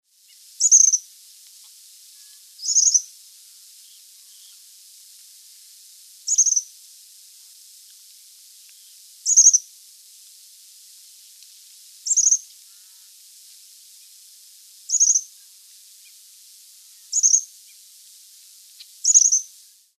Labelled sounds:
Tropical Kingbird (Tyrannus melancholicus)
- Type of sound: song
- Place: Saladillo, Buenos Aires, Argentina